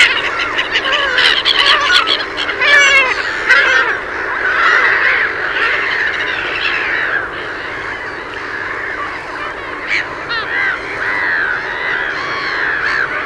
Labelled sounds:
Lesser Black-backed Gull (Larus fuscus)
- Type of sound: flight call
- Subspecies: fuscus
- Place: Warszawa (near Warsaw), Warszawa, Masovian Voivodeship, Poland
- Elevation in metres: 80
- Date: 2013-04-03 11:30
- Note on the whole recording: To 0:30.204 sounds above 1000 Hz silenced to extract interesting sound of one flying around bird, after some from 36 birds (2 birds looks like L.f. intrermedius) calling in dispute for kleptoparasitism about food on Black-headed Gull. Unusual situation because of long winter and bad weather bird instead flying high above, landed to rest